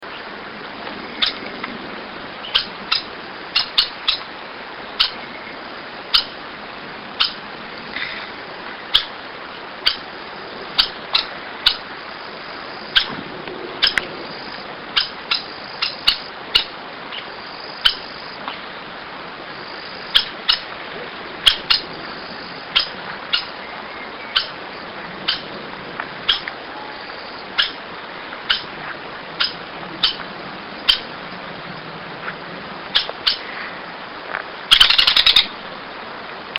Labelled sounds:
Saffron Toucanet (Pteroglossus bailloni)
- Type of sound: call
- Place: Gleba maior Reserva Biológica Estadual do Sassafrás, Doutor Pedrinho, Santa Catarina, Brazil
- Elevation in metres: 920
- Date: 2008-07-27